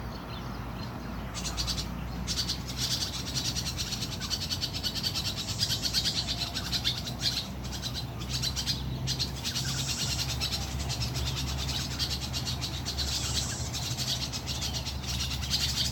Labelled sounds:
White-gaped Honeyeater (Stomiopera unicolor)
- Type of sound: call
- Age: adult
- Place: Tiwi, City of Darwin, Northern Territory, Australia
- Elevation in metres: 10
- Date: 2022-05-17 07:09
- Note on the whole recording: mobbing call of two adults (mobbing sleeping python in treetop)